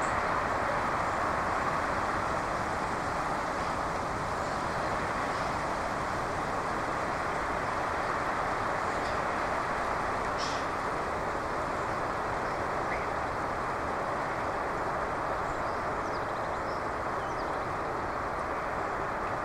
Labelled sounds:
Common Starling (Sturnus vulgaris)
- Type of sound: song